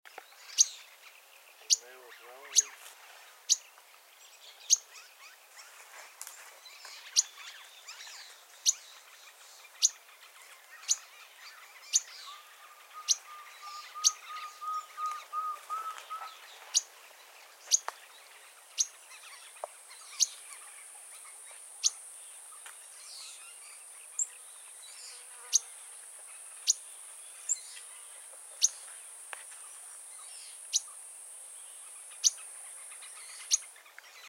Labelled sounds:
Green-winged Pytilia (Pytilia melba)
- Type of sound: call
- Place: Borena, Oromia, Ethiopia
- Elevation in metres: 1000
- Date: 2015-01-17 12:05